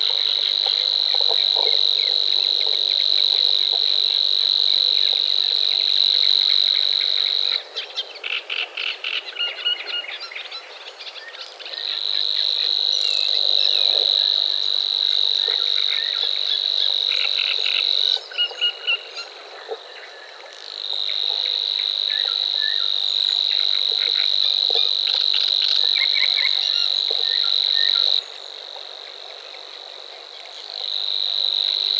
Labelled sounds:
Savi's Warbler (Locustella luscinioides)
- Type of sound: song
- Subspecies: luscinioides
- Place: Nemunas Delta area, Lithuania
- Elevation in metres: 0
- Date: 2015-05-19 22:00
- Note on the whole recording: song, second bird singing in background